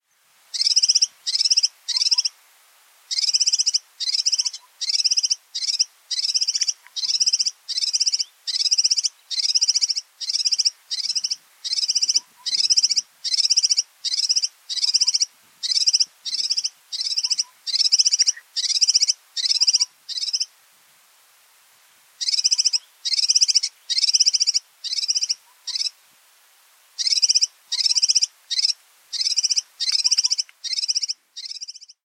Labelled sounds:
Collared Sunbird (Hedydipna collaris)
- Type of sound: alarm call
- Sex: male
- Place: Bathurst, Kap River District, Eastern Cape, South Africa
- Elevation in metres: 190
- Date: 2021-07-24 10:30
- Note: Calling from a shrub at the edge of valley bush